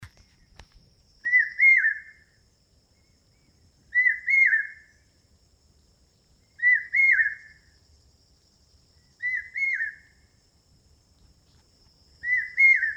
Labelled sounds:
Common Hawk-Cuckoo (Hierococcyx varius)
- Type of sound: song
- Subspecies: varius
- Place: Kalapet, Villupuram, Tamil Nadu, India
- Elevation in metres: 30
- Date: 2014-07-27 02:30
- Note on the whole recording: Was the recording modified significantly? No Habitat: Human habitation in what was previously a dry scrub jungle Behavior: Singing alone